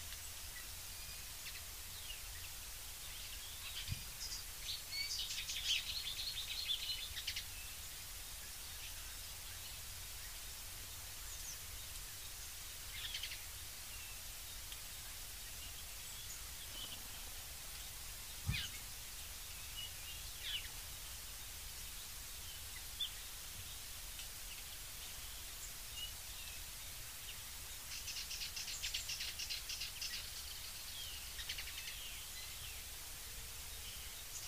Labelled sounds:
Common Linnet (Linaria cannabina)